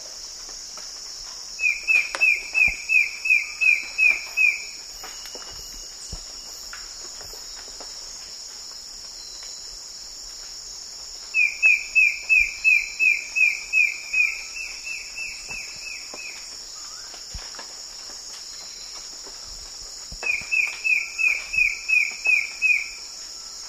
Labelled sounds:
Black-headed Antbird (Percnostola rufifrons)
- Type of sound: song